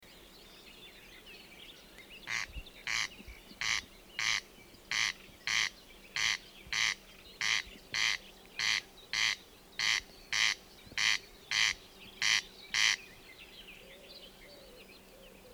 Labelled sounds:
Corn Crake (Crex crex)
- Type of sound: song
- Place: Hållen, Ledskärsområdet, Uppland, Sweden
- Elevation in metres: 40
- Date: 2010-07-17 5:00